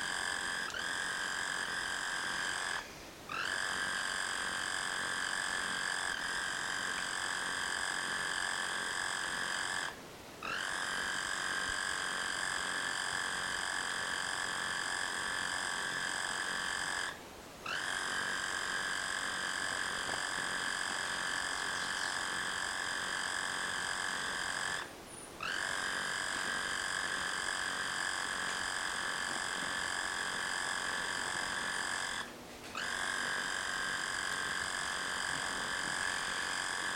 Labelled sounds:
Black-throated Tody-Tyrant (Hemitriccus granadensis)
- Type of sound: song